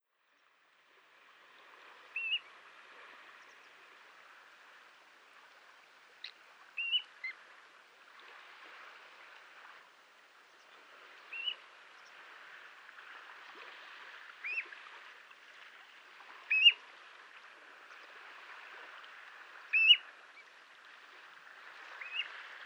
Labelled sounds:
Common Ringed Plover (Charadrius hiaticula)
- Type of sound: call
- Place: Kallaste, Tartu maakond, Estonia
- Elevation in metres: 40
- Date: 2021-09-05 06:30